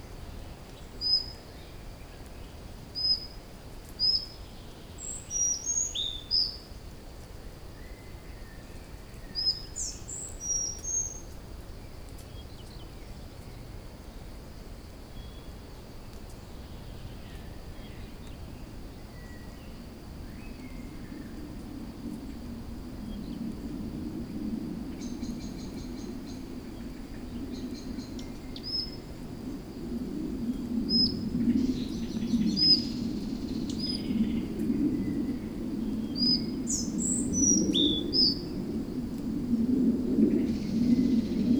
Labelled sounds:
Collared Flycatcher (Ficedula albicollis)